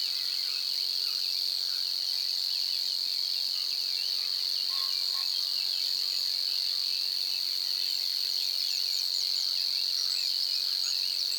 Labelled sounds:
Savi's Warbler (Locustella luscinioides)